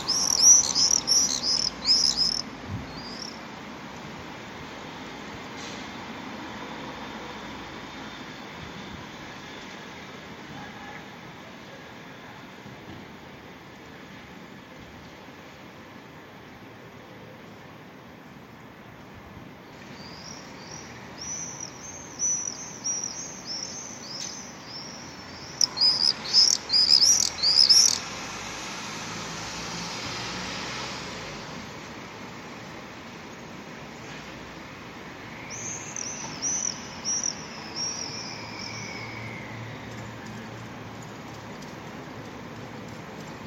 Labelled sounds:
Common Swift (Apus apus)
- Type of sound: duet